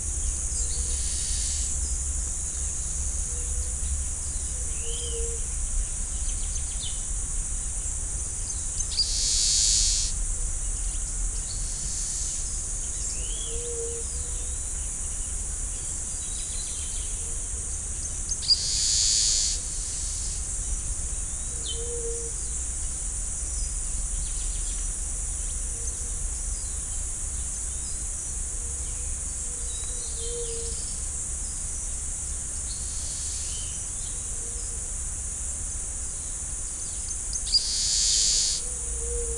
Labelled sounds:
Red-breasted Blackbird (Leistes militaris)
- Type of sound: song